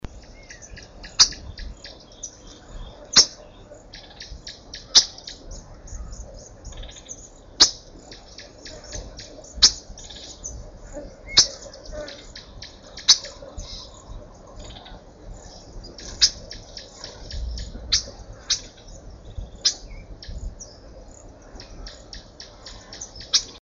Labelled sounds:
Holub's Golden Weaver (Ploceus xanthops)
- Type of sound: call
- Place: South Luangwa National Park Home, Zambia
- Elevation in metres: 510
- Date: 2004-01-03 07:00